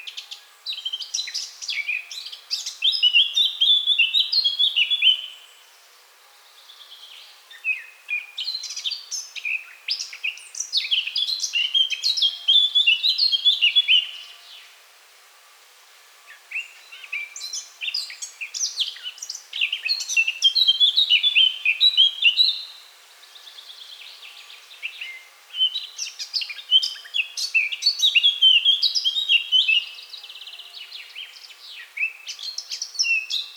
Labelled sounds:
Eurasian Blackcap (Sylvia atricapilla)
- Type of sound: song